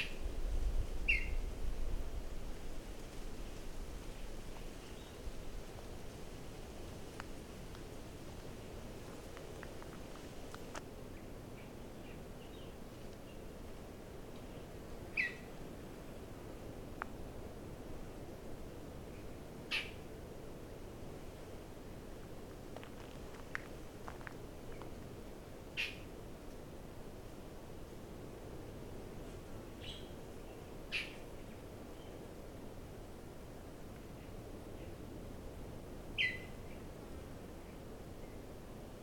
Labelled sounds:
Cook Reed Warbler (Acrocephalus kerearako)